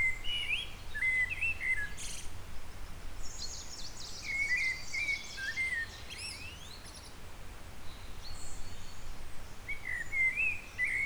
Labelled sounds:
Common Blackbird (Turdus merula)
- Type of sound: song